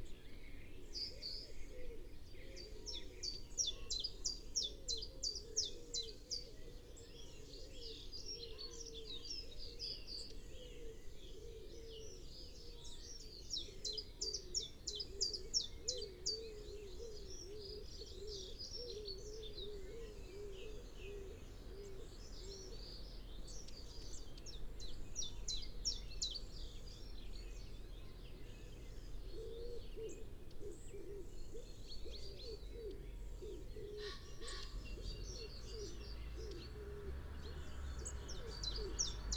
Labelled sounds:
Common Chiffchaff (Phylloscopus collybita)
- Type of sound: song